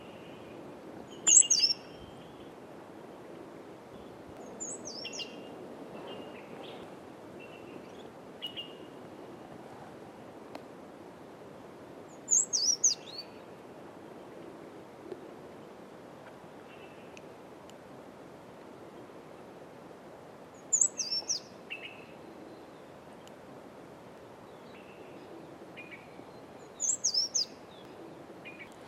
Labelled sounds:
Fairy Flycatcher (Stenostira scita)
- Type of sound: song
- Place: Aberdeen Plain, Western District, Eastern Cape, South Africa
- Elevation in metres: 700
- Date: 2017-09-14 09:00
- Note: Bird seen foraging in a Acacia trees along a drainage line in a dry period in the central Karoo in early spring